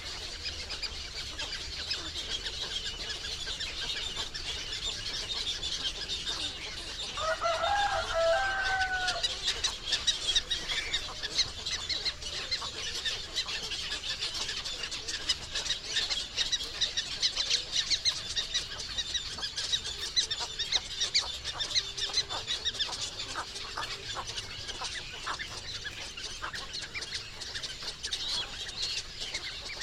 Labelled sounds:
Western Cattle Egret (Bubulcus ibis)